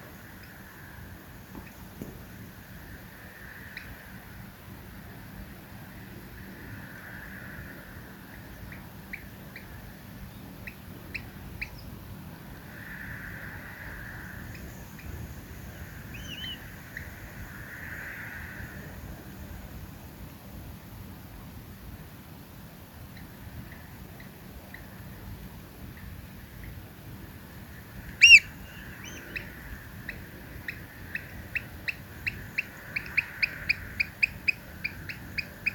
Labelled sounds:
Eurasian Oystercatcher (Haematopus ostralegus)
- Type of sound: duet
- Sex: female, male
- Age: adult
- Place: Arrondissement Antwerpen (near Wommelgem), Antwerpen, Vlaams Gewest, Belgium
- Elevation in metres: 10
- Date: 2021-06-15